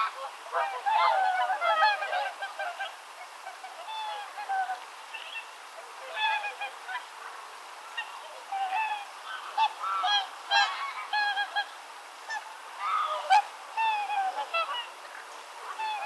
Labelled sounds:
Whooper Swan (Cygnus cygnus)